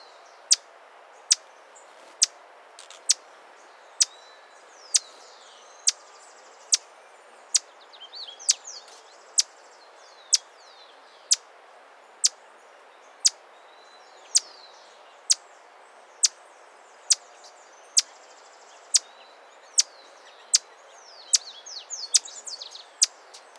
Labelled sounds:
Fawn-breasted Brilliant (Heliodoxa rubinoides)
- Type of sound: call
- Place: Ukuku Rural Lodge, Juntas, Ibague, Tolima, Colombia @ (4.5585, -75.3275), Colombia
- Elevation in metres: 1900
- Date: 2020-07-10 09:00